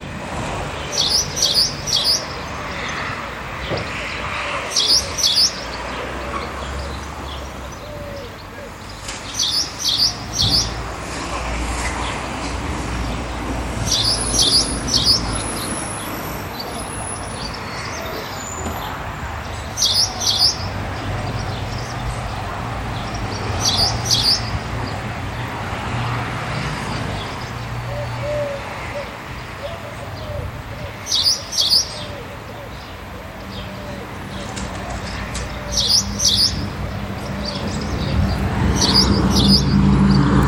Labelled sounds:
Spanish Sparrow (Passer hispaniolensis)
- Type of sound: song
- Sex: male
- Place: Podgorica, Podgorica, Montenegro
- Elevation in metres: 50
- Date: 2015-04-30 09:00
- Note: Pine tree, singing